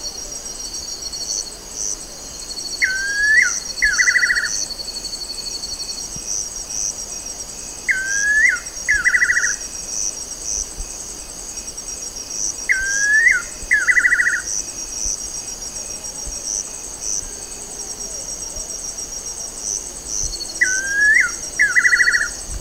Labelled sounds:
Black-shouldered Nightjar (Caprimulgus nigriscapularis)
- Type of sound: song